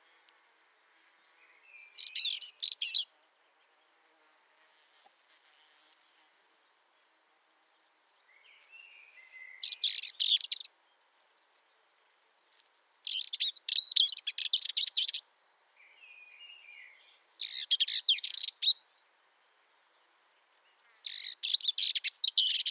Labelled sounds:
Moltoni's Warbler (Curruca subalpina)